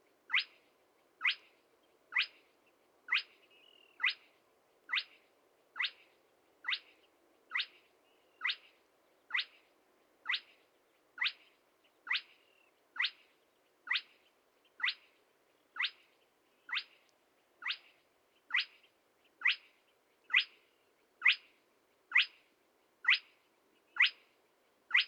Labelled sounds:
Spotted Crake (Porzana porzana)
- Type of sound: song